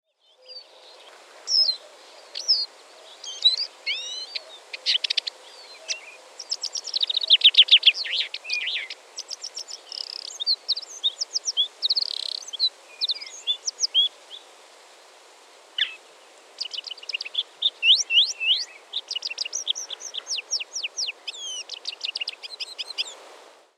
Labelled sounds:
Red-backed Shrike (Lanius collurio)
- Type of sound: imitation, song
- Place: Ludvika Municipality, Dalarna County, Sweden
- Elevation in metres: 320
- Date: 2022-05-26 20:30